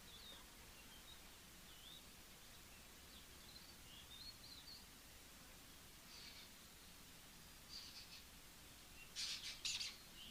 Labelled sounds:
Lesser Kestrel (Falco naumanni)